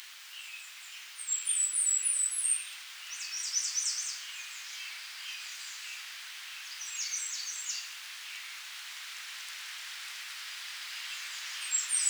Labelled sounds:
Blackburnian Warbler (Setophaga fusca)
- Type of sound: song
- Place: Shenandoah NP, Lewis Mountain Campground, Page County, Virginia, United States
- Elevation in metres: 1100
- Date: 2023-05-19 13:41